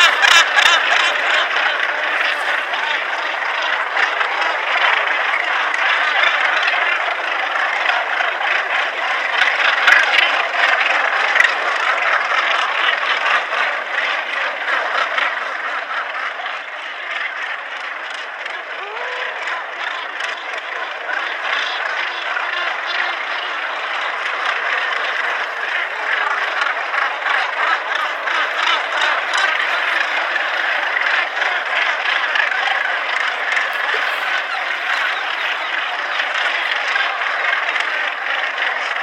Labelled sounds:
Northern Gannet (Morus bassanus)
- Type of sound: call